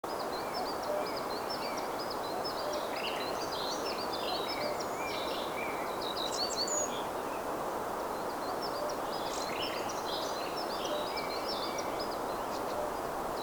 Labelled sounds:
Little Bunting (Emberiza pusilla)
- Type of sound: song
- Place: Momskiy Natsional'nyy Ulus, Sakha Republic, Russian Federation
- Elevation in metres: 420
- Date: 2021-06-16 22:00